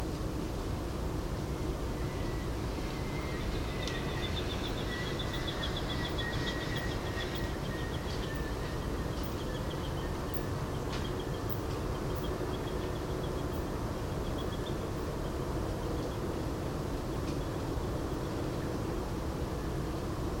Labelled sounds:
Common Scoter (Melanitta nigra)
- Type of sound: nocturnal flight call
- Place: Wendlohstraße (near Hamburg), Hamburg, Germany
- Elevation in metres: 10
- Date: 2021-08-05 01:00